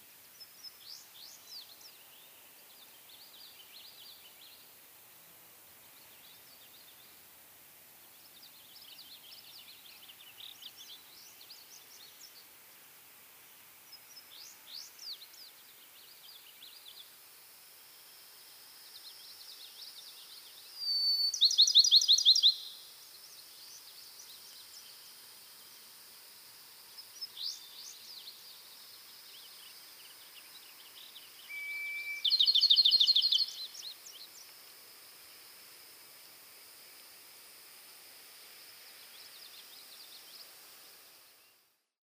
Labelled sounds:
Bachman's Sparrow (Peucaea aestivalis)
- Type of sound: song